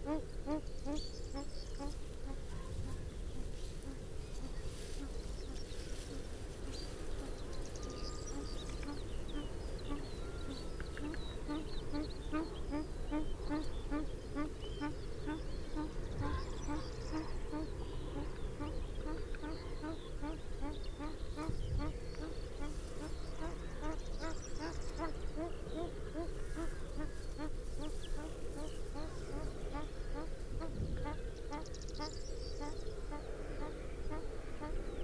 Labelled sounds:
Common Pheasant (Phasianus colchicus)
- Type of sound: call